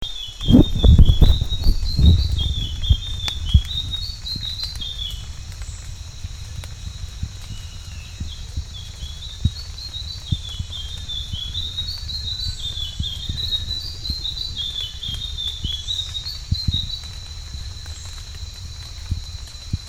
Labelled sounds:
Forest Robin (Stiphrornis erythrothorax)
- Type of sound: song
- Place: North-Kivu, Congo (Democratic Republic)
- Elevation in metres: 600
- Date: 2018-10-11 09:00
- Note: In dense primary lowland rainforest